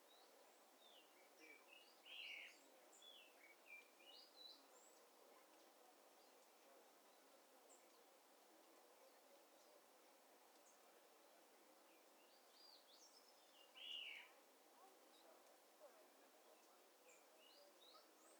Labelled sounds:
Highland Elaenia (Elaenia obscura)
- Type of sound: call
- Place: Machupicchu, Urubamba, Cuzco, Peru
- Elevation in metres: 2400
- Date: 2017-10-21 07:30